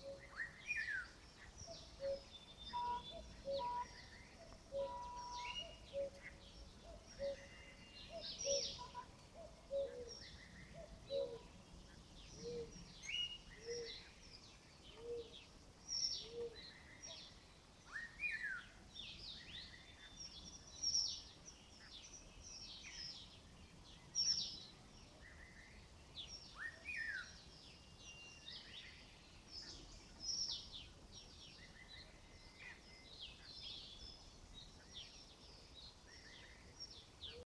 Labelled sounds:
Grey-sided Laughingthrush (Pterorhinus caerulatus)